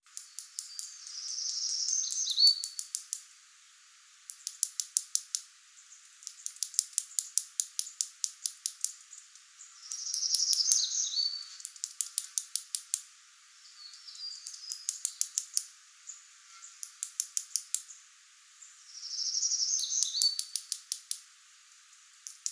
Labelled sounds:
Hermit Warbler (Setophaga occidentalis)
- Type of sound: song
- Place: Dora Ridge Road, Dora, Coos County, Oregon, United States
- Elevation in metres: 190
- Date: 2021-05-30 11:26